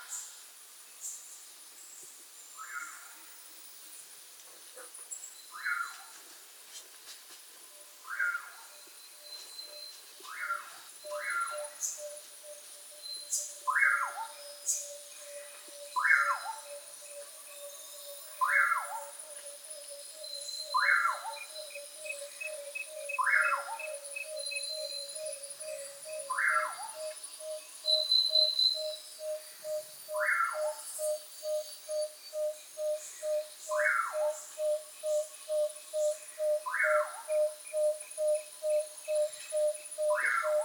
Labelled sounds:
Tawny-bellied Screech Owl (Megascops watsonii)
- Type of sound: song